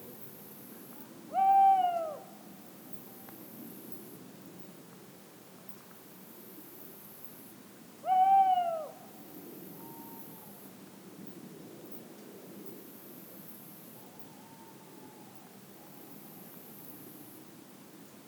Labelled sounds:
Tawny Owl (Strix aluco)
- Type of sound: song